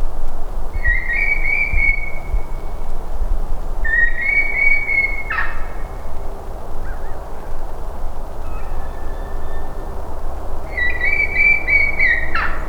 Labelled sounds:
Wild Turkey (Meleagris gallopavo)